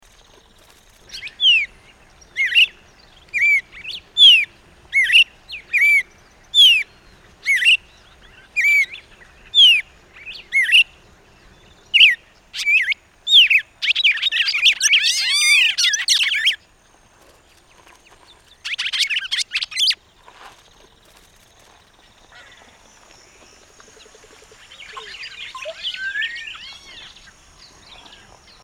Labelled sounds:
Red-crested Cardinal (Paroaria coronata)
- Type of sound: song
- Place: Pousada Piuval, Transpantaneira km 12, MT, Brazil
- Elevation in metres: 120
- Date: 2012-10-12 08:30
- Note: natural vocalization; song from one of a pair of birds leading into a chatter duet, given while both birds were perched on a wire over the road